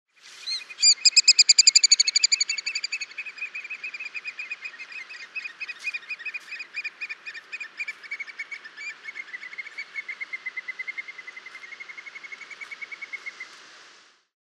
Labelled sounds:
American Oystercatcher (Haematopus palliatus)
- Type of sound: call
- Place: Desembocadura del rio Maipo, V Región, Chile
- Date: 2018-12-07 08:00